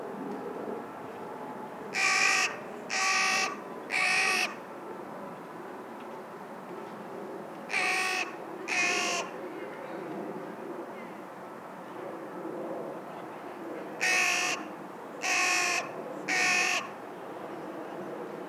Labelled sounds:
Carrion Crow (Corvus corone)
- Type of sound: call
- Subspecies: corone
- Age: adult
- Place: Paris, Arrondissement de Paris, Île-de-France, France
- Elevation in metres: 50
- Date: 2020-03-03 15:30
- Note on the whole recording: Crow (same bird as in XC533764) calling from a tree in a public park. Background noise: traffic Edits: none Equipment: Olympus LS-12